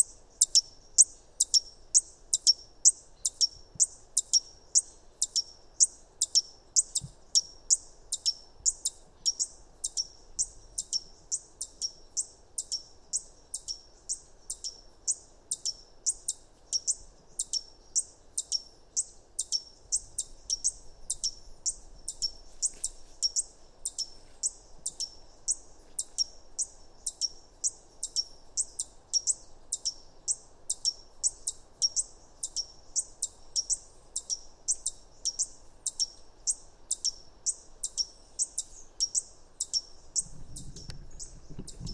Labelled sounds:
Mexican Violetear (Colibri thalassinus)
- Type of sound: song